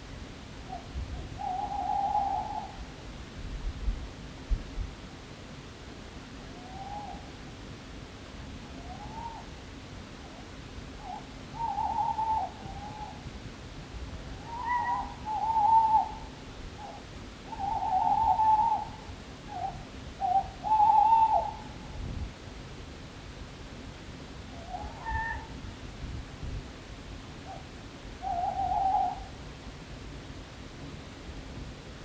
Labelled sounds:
Tawny Owl (Strix aluco)